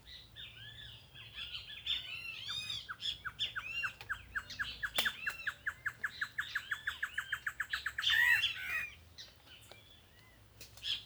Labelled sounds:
Great Antshrike (Taraba major)
- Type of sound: song
- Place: Pompéu, Pompéu, Minas Gerais, Brazil
- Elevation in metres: 700
- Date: 2022-09-10 11:30